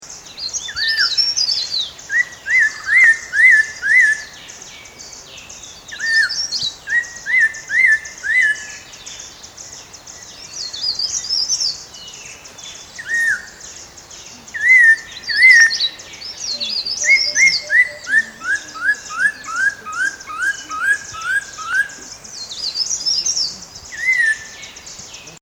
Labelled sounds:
Chestnut-hooded Laughingthrush (Pterorhinus treacheri)
- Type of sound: song
- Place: Mount Kinabalu, Sabah, Borneo, Malaysia